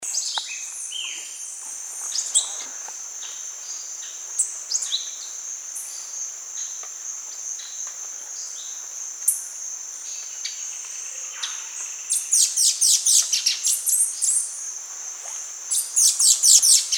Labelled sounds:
Grey-headed Tanager (Eucometis penicillata)
- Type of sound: call, song
- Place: Sacha Lodge, Sucumbios, Ecuador
- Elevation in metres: 250
- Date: 2012-02-06 16:20
- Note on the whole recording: Response to playback from a pair of birds along an igapo creek. 'Cut' and wirey calls as well as louder jerky phrases from these birds. Actively passing over us in an agitated fashion in response to playback about 10-12m up